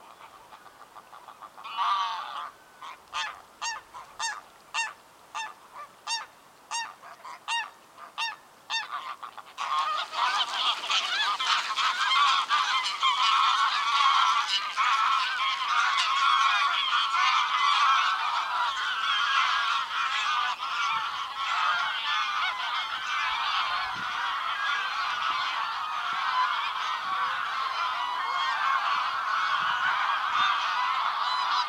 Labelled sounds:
Greylag Goose (Anser anser)
- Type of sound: call
- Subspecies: anser
- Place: Benschop, Oudewater, Utrecht, Netherlands
- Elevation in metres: 0
- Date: 2019-09-28 09:30
- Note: One bird started calling and then the whole flock reacted to it (like they were panicking or excited)